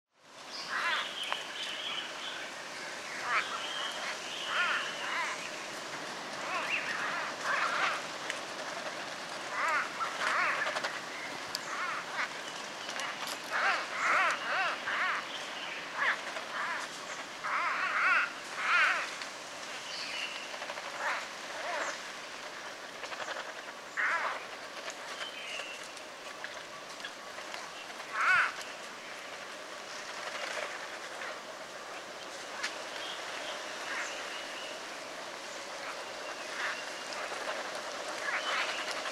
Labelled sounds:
Splendid Starling (Lamprotornis splendidus)
- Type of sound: call
- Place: Mbulo forest, North-western province, Zambia
- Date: 2019-09-27 06:30